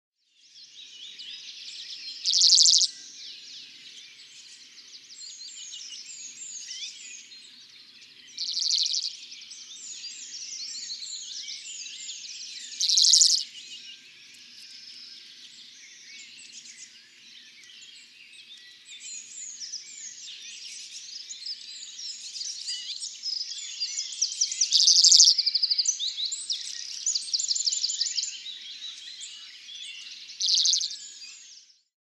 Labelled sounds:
Lesser Redpoll (Acanthis cabaret)
- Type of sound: song
- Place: Drongengoedbos, Ursel, Oost-Vlaanderen, Belgium
- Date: 2011-04-23